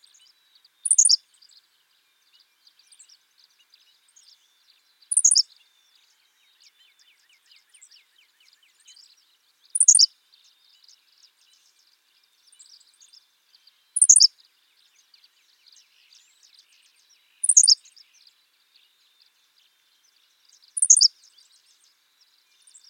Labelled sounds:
Henslow's Sparrow (Centronyx henslowii)
- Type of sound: song